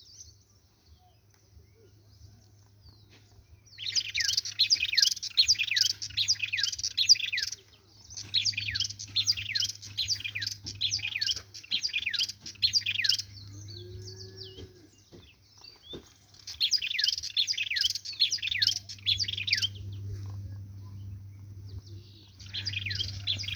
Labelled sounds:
Hunter's Cisticola (Cisticola hunteri)